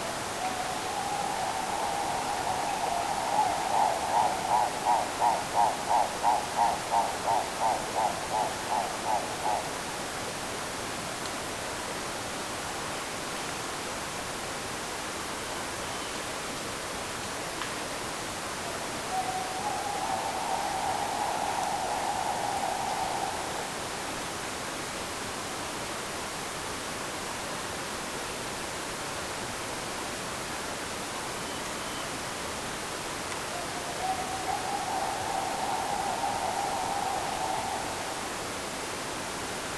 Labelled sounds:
Livingstone's Turaco (Tauraco livingstonii)
- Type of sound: song